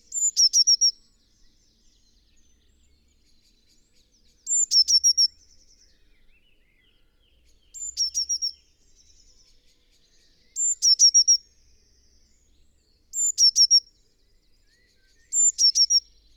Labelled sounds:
Eurasian Blue Tit (Cyanistes caeruleus)
- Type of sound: song